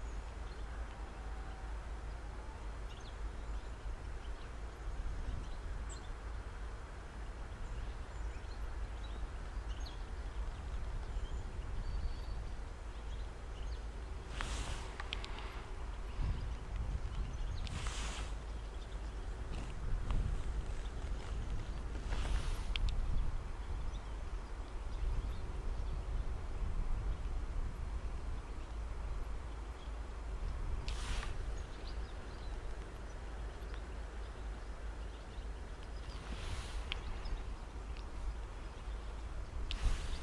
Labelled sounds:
European Goldfinch (Carduelis carduelis)